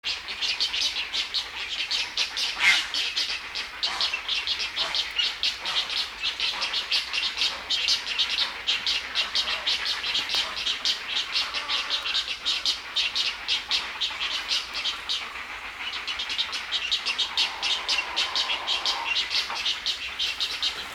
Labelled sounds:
Grey Heron (Ardea cinerea)
- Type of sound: begging call, call
- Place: Kilemarskiy Rayon, Mari El Republic, Russian Federation
- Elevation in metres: 60
- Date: 2020-06-18 05:00